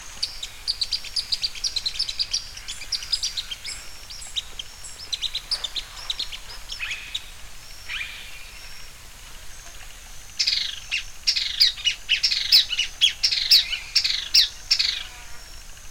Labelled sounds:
Lesser Wagtail-Tyrant (Stigmatura napensis)
- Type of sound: duet
- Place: Orinoco river islands, Amazonas, Venezuela
- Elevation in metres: 100
- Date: 1997-03-28 06:30
- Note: ID certainty 100%. Duet starts at 10s. (Archiv. tape 58 side B track 24 seq. A)